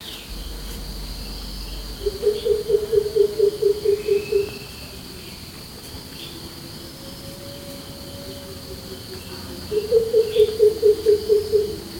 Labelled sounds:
Greater Coucal (Centropus sinensis)
- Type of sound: call, song
- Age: adult
- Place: Mallapuzhassery, Pathanamthitta, Kerala, India
- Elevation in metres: 0
- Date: 2019-10-15 06:00